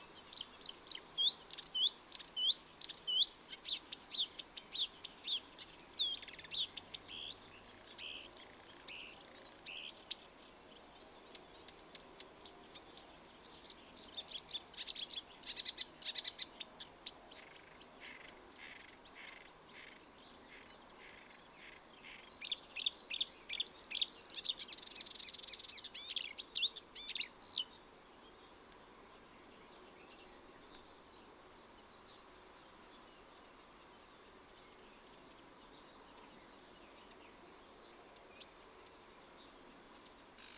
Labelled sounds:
Marsh Warbler (Acrocephalus palustris)
- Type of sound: song
- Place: Saint-Ghislain, Hainaut, Wallonia, Belgium
- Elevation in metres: 20
- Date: 2020-05-24 12:00